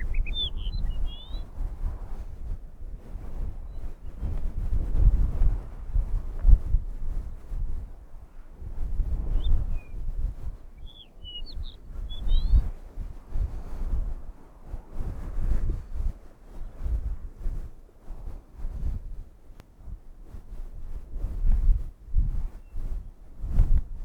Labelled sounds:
Dupont's Lark (Chersophilus duponti)
- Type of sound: song